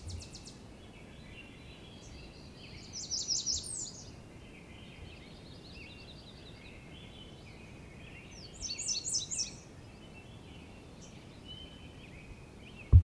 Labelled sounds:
American Redstart (Setophaga ruticilla)
- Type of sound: song